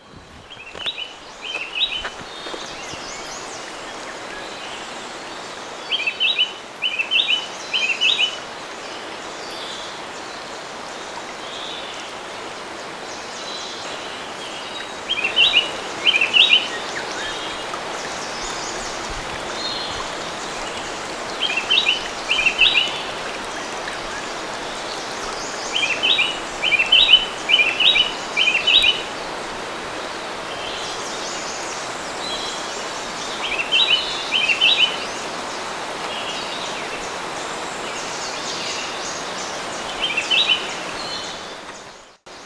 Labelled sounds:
Grey-breasted Wood Wren (Henicorhina leucophrys)
- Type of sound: song
- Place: Cajamarca, Tolima, Colombia
- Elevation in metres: 2600
- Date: 2013-03-20 07:00